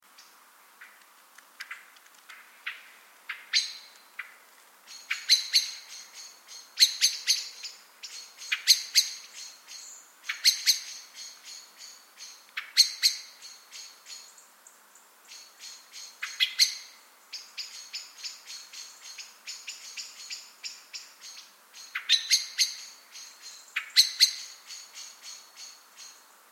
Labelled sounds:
Common Blackbird (Turdus merula)
- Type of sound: call
- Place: Mundford, Norfolk, United Kingdom
- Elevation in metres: 20
- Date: 2010-12-07 07:35